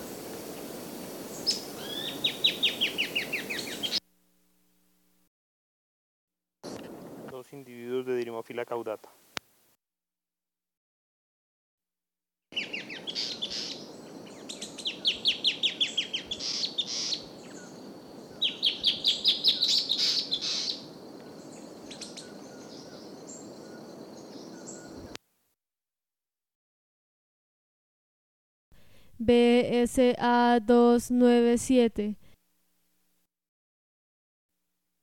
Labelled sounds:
East Andean Antbird (Drymophila caudata)
- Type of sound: song